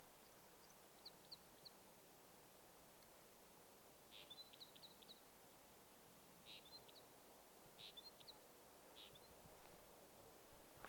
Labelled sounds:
Red Crossbill (Loxia curvirostra)
- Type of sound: song
- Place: Stari Grad Sarajevo (near Sarajevo), Kanton Sarajevo, Federacija Bosne i Hercegovine, Bosnia Herzegovina
- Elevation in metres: 1100
- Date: 2018-01-23 10:30